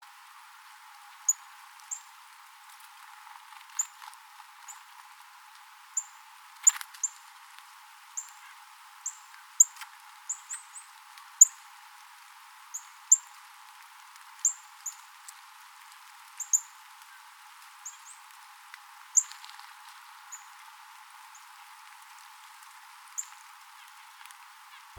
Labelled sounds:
Northern Cardinal (Cardinalis cardinalis)
- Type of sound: call
- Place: Oyster Bay, Nassau, New York, United States
- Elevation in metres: 10
- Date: 2016-04-09 09:00